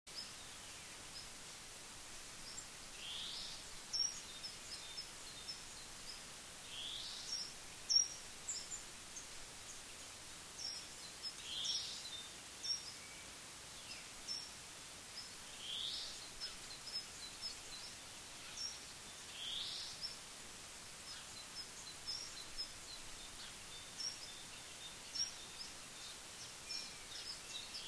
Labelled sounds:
Short-toed Treecreeper (Certhia brachydactyla)
- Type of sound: call, song
- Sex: female, male
- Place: arroyo algarbe, hinojos, huelva, andalucía, Spain
- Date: 2016-01-26
- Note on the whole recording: Parte 2 de 2. Songscape obtenido mediante una grabadora depositada en el lugar durante toda una tarde de un par de parejas de agateador común que ocupan un pequeño bosquete isla de árboles hornamentales que se encuentra entre un trigal y un olivar, ambos cultivos divididos por un arroyo jalonado de zarzas y álamos blancos. Los diversos cortes pertenecen a los momentos en que las parejas se cortejan e interactúan entre sí delimitando las fronteras de su territorio. El bosquecillo pertenecía a un hotel rural que fracasó